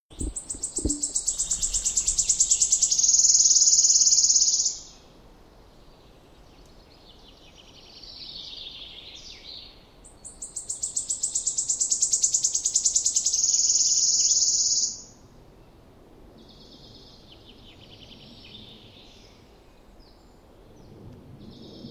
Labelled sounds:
Wood Warbler (Phylloscopus sibilatrix)
- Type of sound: song
- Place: Vouillé, Vienne, Nouvelle-Aquitaine, France
- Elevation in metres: 140
- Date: 2017-05-01 10:00
- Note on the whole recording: Mixed forest, hardwood plot (oaks and beeches). A complete song (piping-song + trill-song) from an unpaired male